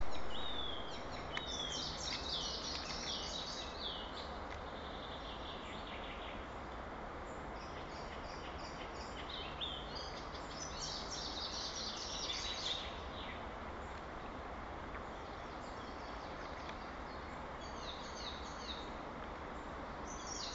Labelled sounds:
Greenish Warbler (Phylloscopus trochiloides)
- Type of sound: song
- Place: Cheboksary, gorod Cheboksary, Chuvashia, Russian Federation
- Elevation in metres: 170
- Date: 2013-06-27 13:30